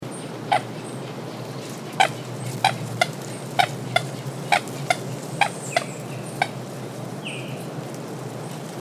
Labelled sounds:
American Coot (Fulica americana)
- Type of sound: call
- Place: Humacao Nature Reserve, Puerto Rico
- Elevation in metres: 0
- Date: 2014-03-07 10:19
- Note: Tack calls from a bird scooting around perimeter of a brushy lake. Habitat is forested freshwater wetland adjacent to ocean coastline